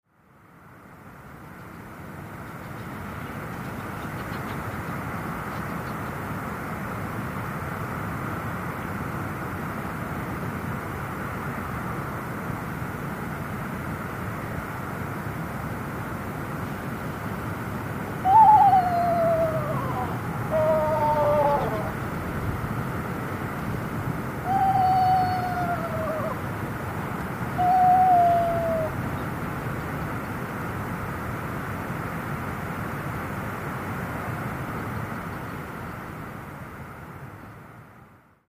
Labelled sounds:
Zino's Petrel (Pterodroma madeira)
- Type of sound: call
- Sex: female, male
- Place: Pico do Arieiro, Madeira, Portugal
- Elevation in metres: 1800
- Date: 2011-09-01 22:42
- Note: Calls of a more quavering type. The higher pitched voice presumably a male bird. Recording equipment: 2 x Sennheiser MKH 20, Sound devices 702